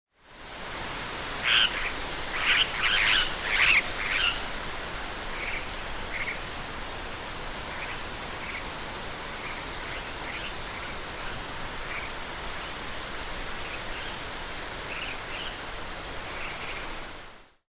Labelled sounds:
Superb Parrot (Polytelis swainsonii)
- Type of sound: call
- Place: Deniliquin area, New South Wales, Australia
- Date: 2023-10-16